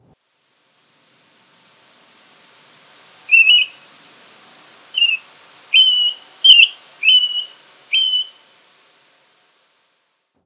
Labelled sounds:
European Golden Plover (Pluvialis apricaria)
- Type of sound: flight call
- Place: Arnhem, Arnhem, Gelderland, Netherlands
- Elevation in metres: 10
- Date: 2019-09-19 03:07